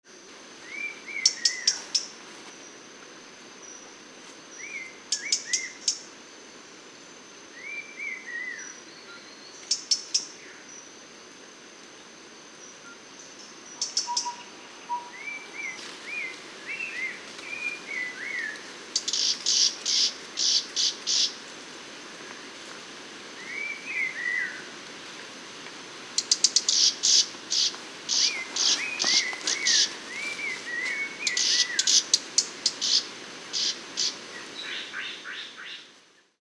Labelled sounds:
Hainan Blue Flycatcher (Cyornis hainanus)
- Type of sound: call
- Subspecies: hainanus
- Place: Tmat Boey, Preah Vihear Province, Cambodia
- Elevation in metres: 70
- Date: 2012-12-28 08:57